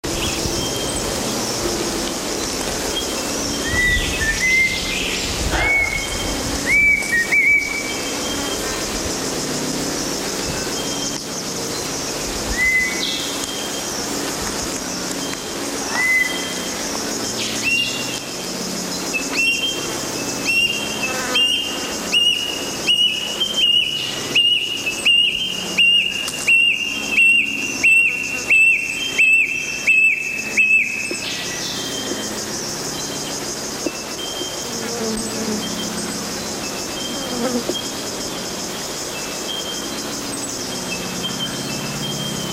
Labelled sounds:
Brush Cuckoo (Cacomantis variolosus)
- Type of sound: song
- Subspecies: variolosus
- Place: Wollemi National Park (near Nullo Mountain), New South Wales, Australia
- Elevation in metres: 650
- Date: 1988-10-22 08:30